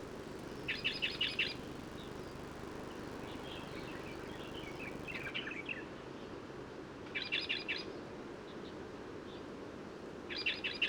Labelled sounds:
Light-vented Bulbul (Pycnonotus sinensis)
- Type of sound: song